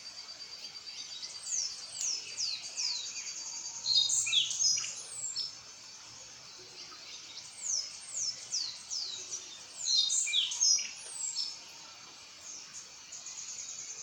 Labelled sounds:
Orange-billed Nightingale-Thrush (Catharus aurantiirostris)
- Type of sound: song